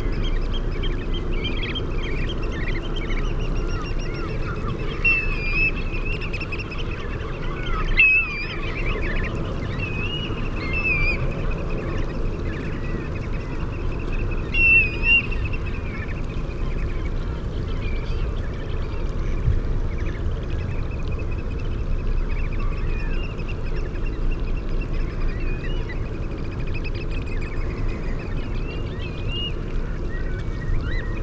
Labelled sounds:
Grey Plover (Pluvialis squatarola)